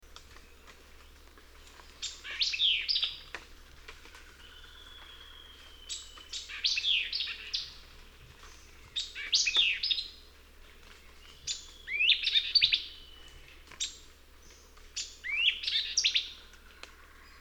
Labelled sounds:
White-eyed Vireo (Vireo griseus)
- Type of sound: song
- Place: Tikal, Peten, Guatemala
- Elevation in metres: 300
- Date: 1994-03-15 18:00